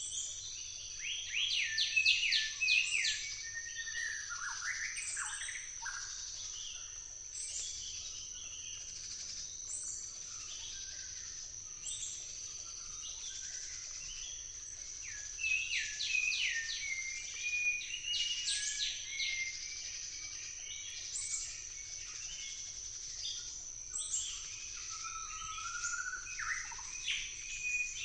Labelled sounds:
Sooty-capped Babbler (Malacopteron affine)
- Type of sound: song